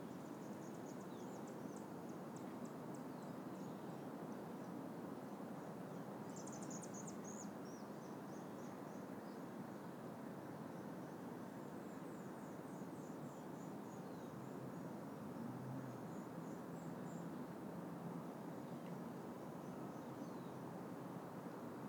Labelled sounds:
Vaux's Swift (Chaetura vauxi)
- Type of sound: call
- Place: Arcata, Humboldt County, California, United States
- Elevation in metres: 10
- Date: 2015-05-07 19:44